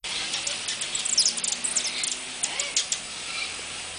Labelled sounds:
Swallow-tailed Hummingbird (Eupetomena macroura)
- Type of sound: song
- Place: Doutor Pedrinho, Santa Catarina, Brazil
- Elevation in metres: 650
- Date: 2012-06-11 11:38